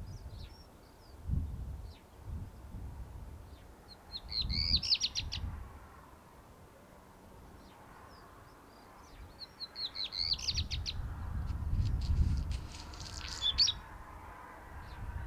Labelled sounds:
Black Redstart (Phoenicurus ochruros)